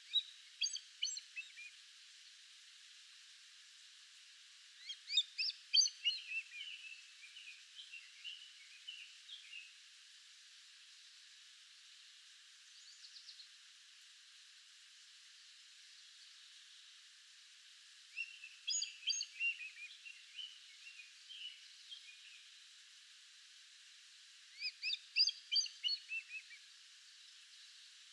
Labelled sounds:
Common Black Hawk (Buteogallus anthracinus)
- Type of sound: call